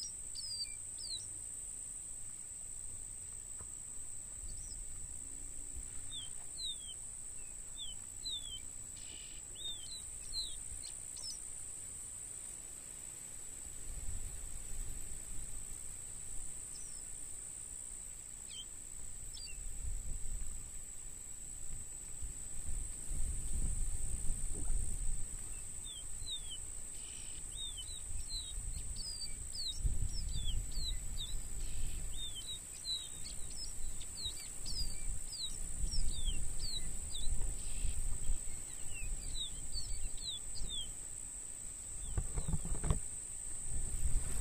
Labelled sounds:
Rufous-rumped Seedeater (Sporophila hypochroma)
- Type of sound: song